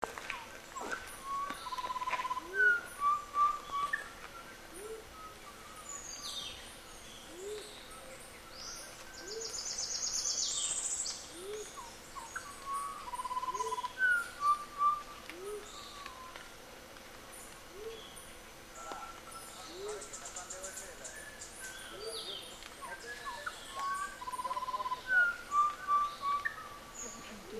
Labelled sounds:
Rufous-and-white Wren (Thryophilus rufalbus)
- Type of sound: song
- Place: near La Minca below RNA El Dorado, Sierra de Santa Marta, Magdalena, Colombia
- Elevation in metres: 600
- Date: 2010-02-07 09:30